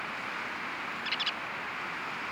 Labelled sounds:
Ruddy Turnstone (Arenaria interpres)
- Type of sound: call, flight call
- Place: Île-de-Sein, Finistère, Bretagne, France
- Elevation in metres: 0
- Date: 2019-10-09 01:00